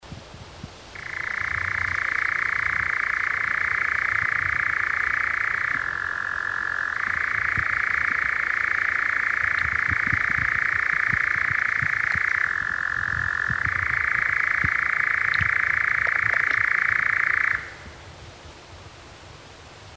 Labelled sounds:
European Nightjar (Caprimulgus europaeus)
- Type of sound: song
- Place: Danstrup Hegn, Denmark
- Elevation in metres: 60
- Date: 1993-06-28 00:22
- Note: Natural. Tape ref. LXXB 109-121